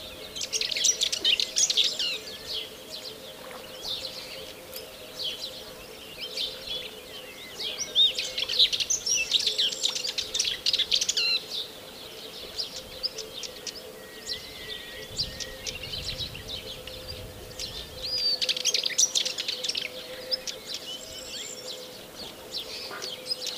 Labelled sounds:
Eastern Subalpine Warbler (Curruca cantillans)
- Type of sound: song
- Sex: male
- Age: adult
- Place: Campiña Sur (near Llera), Badajoz, Extremadura, Spain
- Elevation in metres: 380
- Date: 2020-05-29 08:30